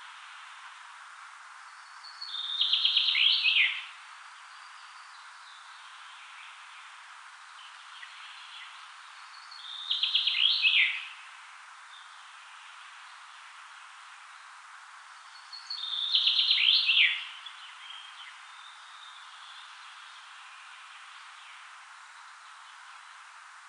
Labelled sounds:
Common Chaffinch (Fringilla coelebs)
- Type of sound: song